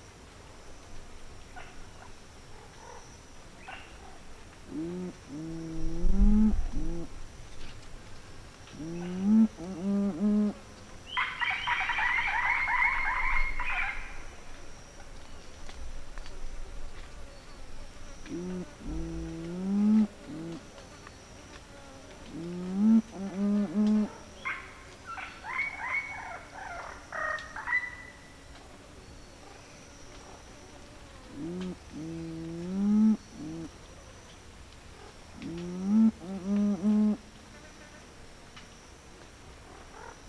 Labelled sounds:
Crestless Curassow (Mitu tomentosum)
- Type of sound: song